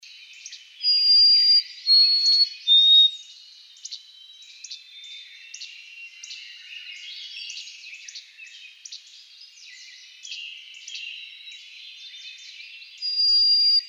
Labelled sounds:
White-throated Sparrow (Zonotrichia albicollis)
- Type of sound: call, song
- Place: Beatton Provincial Park, British Columbia, Canada
- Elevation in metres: 700
- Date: 2014-06-18 03:20